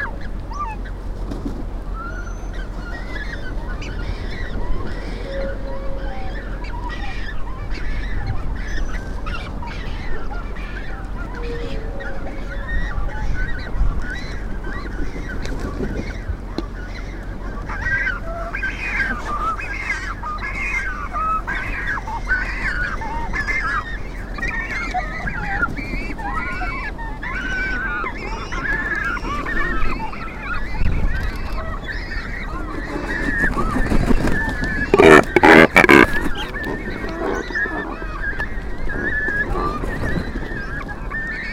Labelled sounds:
European Shag (Gulosus aristotelis)